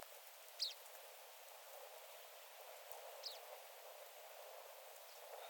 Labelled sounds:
Richard's Pipit (Anthus richardi)
- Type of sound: flight call
- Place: 大宁水库及其东部永定河废弃河道, Beijing, China
- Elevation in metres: 45
- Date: 2022-05-14 15:29